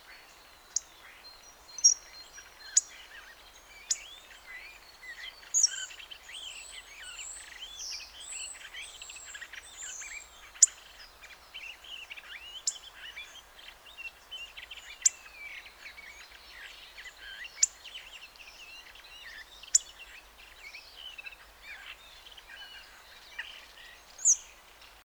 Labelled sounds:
Hawfinch (Coccothraustes coccothraustes)
- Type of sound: call